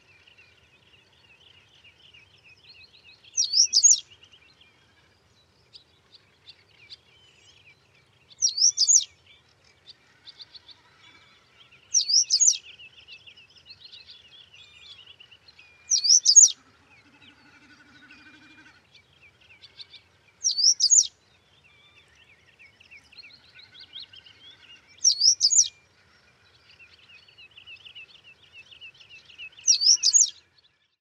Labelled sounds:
Citrine Wagtail (Motacilla citreola)
- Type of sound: song